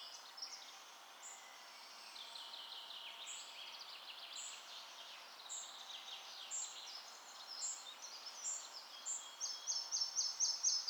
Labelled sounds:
Red-breasted Flycatcher (Ficedula parva)
- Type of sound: song